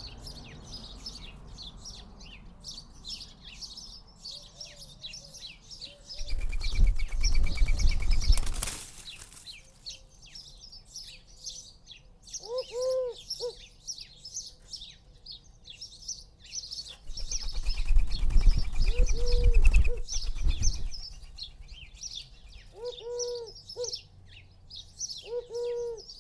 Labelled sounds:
Eurasian Collared Dove (Streptopelia decaocto)